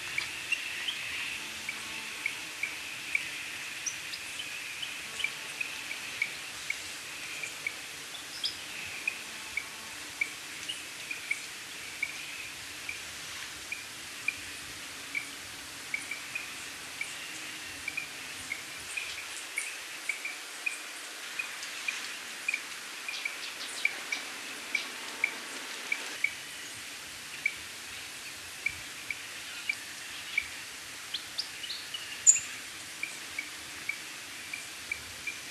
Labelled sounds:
Fire-eyed Diucon (Pyrope pyrope)